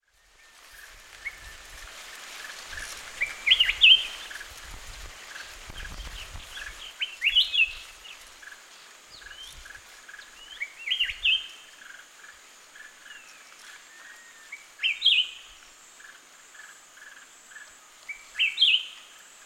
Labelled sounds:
Black-crested Bulbul (Rubigula flaviventris)
- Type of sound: call, song
- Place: Bird Trail, Phu Suan Sai National Park, Thailand
- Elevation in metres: 1000
- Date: 2014-07-05 10:30